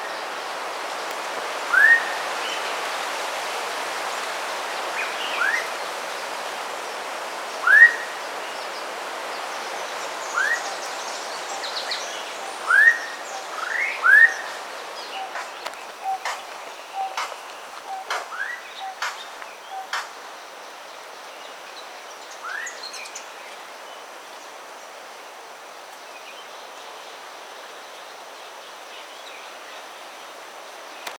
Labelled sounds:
Fülleborn's Boubou (Laniarius fuelleborni)